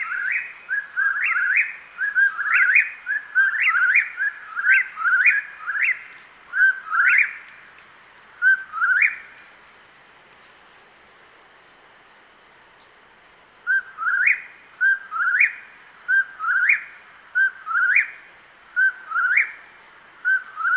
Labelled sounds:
Eastern Whip-poor-will (Antrostomus vociferus)